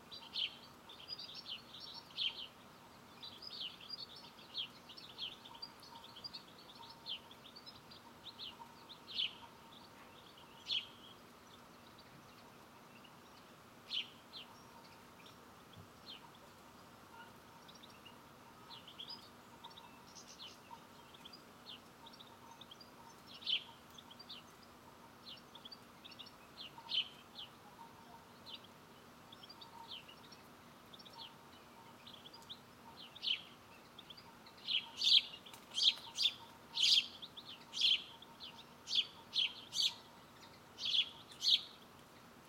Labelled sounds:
House Sparrow (Passer domesticus)